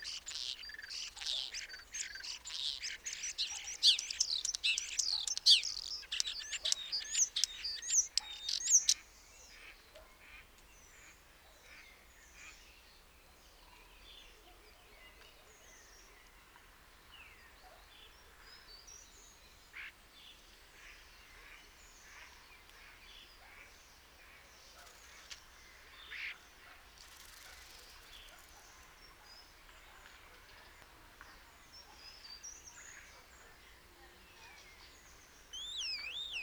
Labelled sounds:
Common Starling (Sturnus vulgaris)
- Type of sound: song